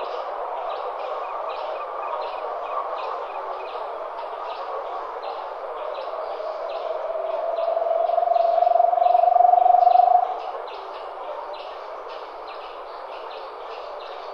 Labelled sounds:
Great Antpitta (Grallaria excelsa)
- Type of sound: song